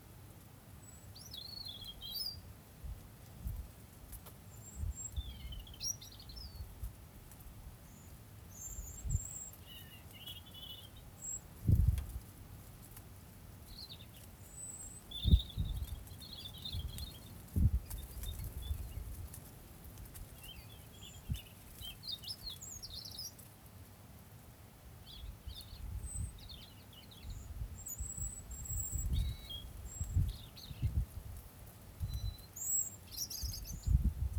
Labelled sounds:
European Robin (Erithacus rubecula)
- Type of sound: song
- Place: Delting (near Voe), Shetland Islands, Scotland, United Kingdom
- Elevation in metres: 20
- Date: 2024-03-01 11:30